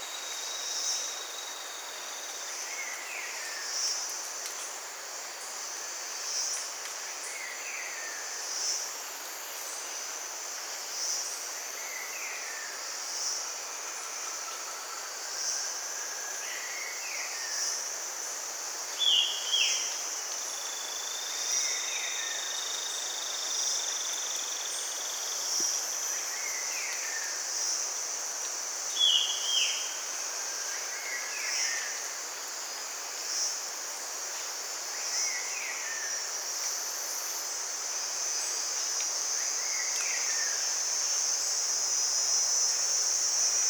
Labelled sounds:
Semicollared Puffbird (Malacoptila semicincta)
- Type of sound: song